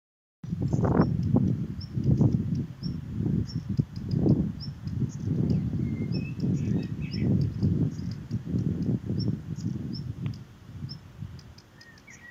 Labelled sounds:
Black Redstart (Phoenicurus ochruros)
- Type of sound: alarm call
- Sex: female
- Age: adult
- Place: S.R.71 Rassina Al Km.174, 100 (near Begliano), Provincia di Arezzo, Toscana, Italy
- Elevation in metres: 300
- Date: 2020-05-27 16:00